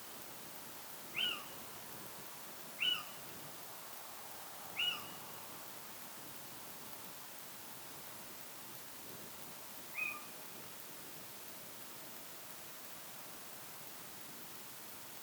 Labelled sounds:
Little Owl (Athene noctua)